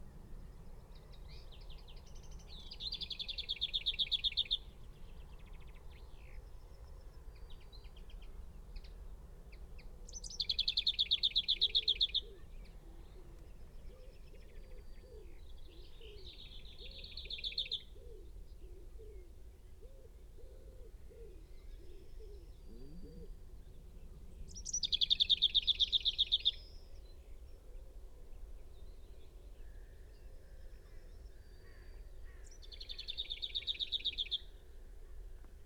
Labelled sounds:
Lesser Whitethroat (Curruca curruca)
- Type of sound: song
- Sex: male
- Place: Ryedale District (near West Heslerton), North Yorkshire, England, United Kingdom
- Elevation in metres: 170
- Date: 2015-06-04 06:29